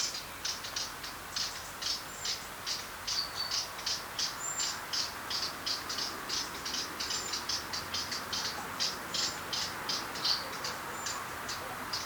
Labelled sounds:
Eurasian Blackcap (Sylvia atricapilla)
- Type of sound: call